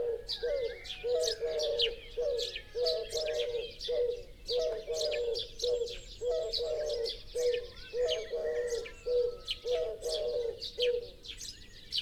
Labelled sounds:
Eurasian Collared Dove (Streptopelia decaocto)
- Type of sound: song
- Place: Ryedale District (near Helperthorpe), North Yorkshire, England, United Kingdom
- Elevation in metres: 80
- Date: 2011-04-20 05:32